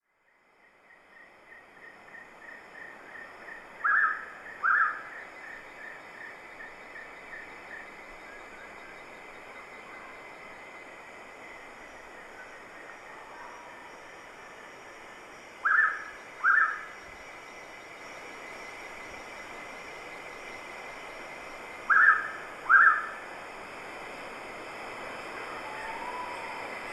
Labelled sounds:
Blue-winged Pitta (Pitta moluccensis)
- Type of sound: song
- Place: Headquarters Area, Khao Soi Dao Wildlife Sanctuary, Thailand
- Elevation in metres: 300
- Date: 2014-06-26 09:45
- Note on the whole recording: Excerpt from XC184691